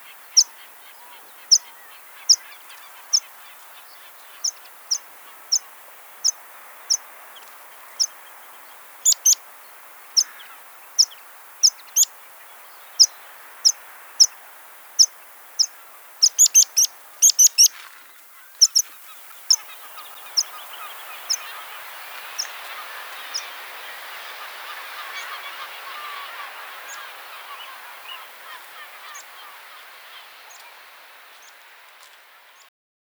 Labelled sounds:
Meadow Pipit (Anthus pratensis)
- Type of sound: call